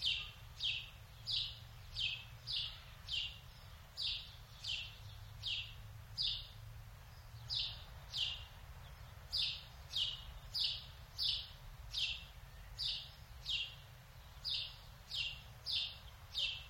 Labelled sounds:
House Sparrow (Passer domesticus)